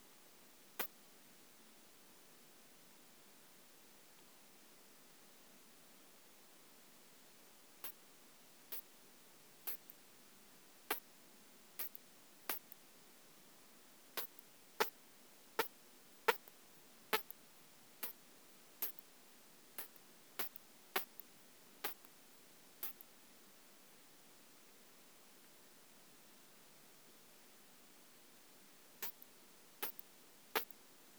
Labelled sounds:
Large Speckled Bush-cricket (Isophya pyrenaea)
- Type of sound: calling song